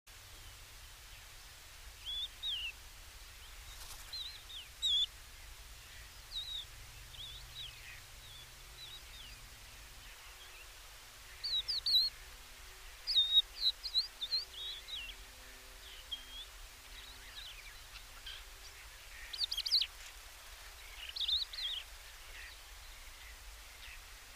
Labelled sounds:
Crested Lark (Galerida cristata)
- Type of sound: call, flight call
- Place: brazo del este, sevilla, andalucía, Spain
- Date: 2016-07-05
- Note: Grabada en un valdío con algunos almajos cerca de una zona de marisma arrocera